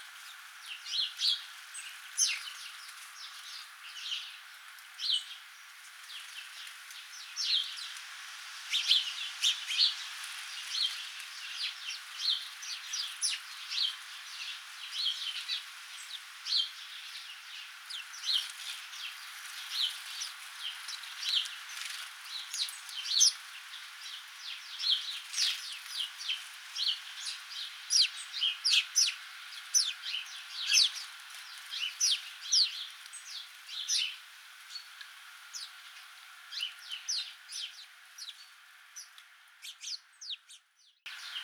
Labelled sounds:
House Sparrow (Passer domesticus)